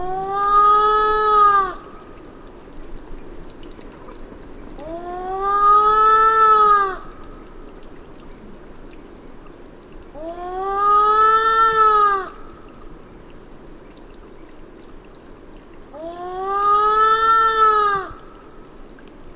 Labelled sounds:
Blyth's Tragopan (Tragopan blythii)
- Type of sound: song
- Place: Mayodia Pass, Arunachal Pradesh, India
- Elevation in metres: 2500
- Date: 2006-03-18